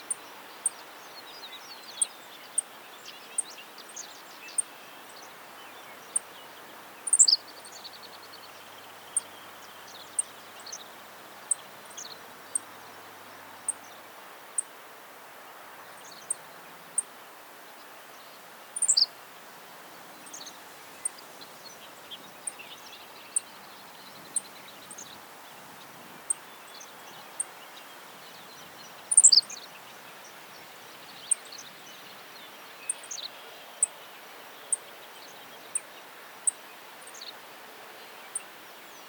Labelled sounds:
Henslow's Sparrow (Centronyx henslowii)